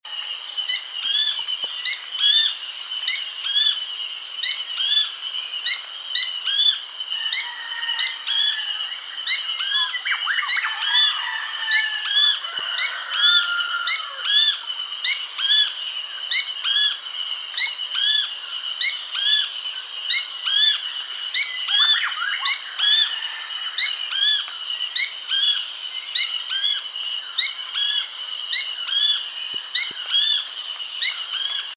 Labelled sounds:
Stripe-breasted Spinetail (Synallaxis cinnamomea)
- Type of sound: call
- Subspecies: aveledoi
- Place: La Azulita, Mérida, Venezuela
- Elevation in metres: 1500
- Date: 2009-02-06